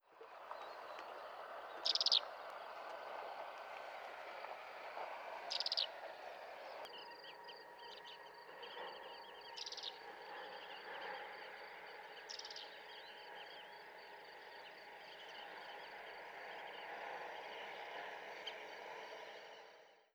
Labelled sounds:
Greater Short-toed Lark (Calandrella brachydactyla)
- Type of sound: call, flight call
- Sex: male
- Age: adult
- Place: Comarca Metropolitana de Sevilla (near Los Chapatales), Sevilla, Andalucía, Spain
- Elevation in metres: 0
- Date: 2023-06-16 08:00